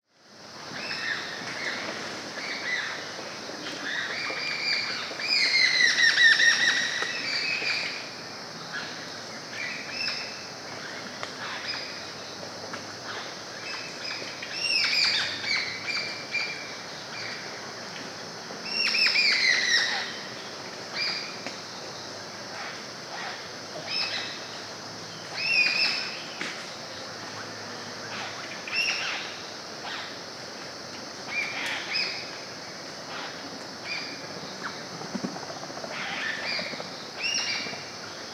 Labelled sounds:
Jungle Babbler (Argya striata)
- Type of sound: call
- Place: Bardiya National Park, Bardiya, Lumbini Province, Nepal
- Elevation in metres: 170
- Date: 2023-02-26 17:00